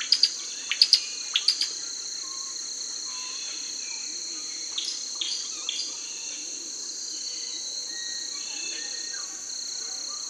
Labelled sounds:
Lowland Peltops (Peltops blainvillii)
- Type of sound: call